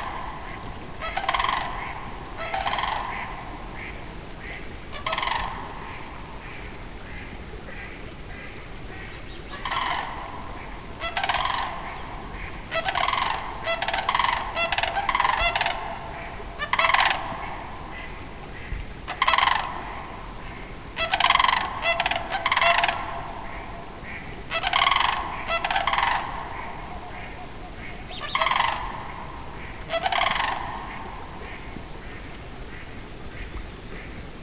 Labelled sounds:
Sandhill Crane (Antigone canadensis)
- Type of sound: call